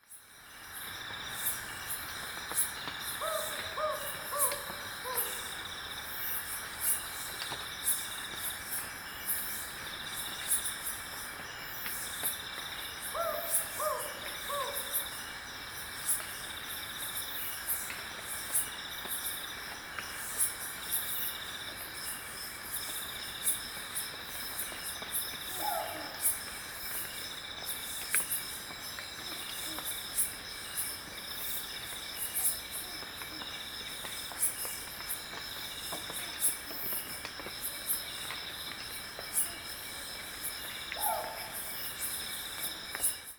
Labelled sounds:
Collared Scops Owl (Otus lettia)
- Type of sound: call, song
- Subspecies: lettia
- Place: Kaeng Krachan National Park, Ban Krang, KM 15-18, Phetchaburi, Thailand
- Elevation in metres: 320
- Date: 2017-12-13 04:00